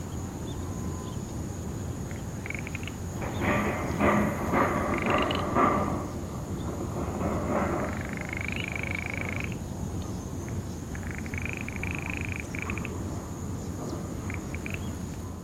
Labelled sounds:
Baillon's Crake (Zapornia pusilla)
- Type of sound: song